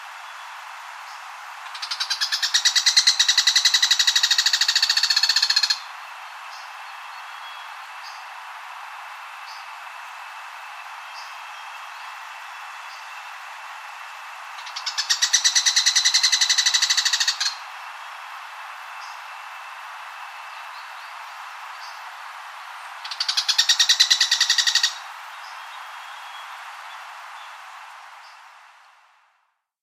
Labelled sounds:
Buff-browed Foliage-gleaner (Syndactyla rufosuperciliata)
- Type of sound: song
- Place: Serra dos Órgãos National Park - RJ, Brazil
- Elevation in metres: 1400
- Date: 2015-09-15 13:00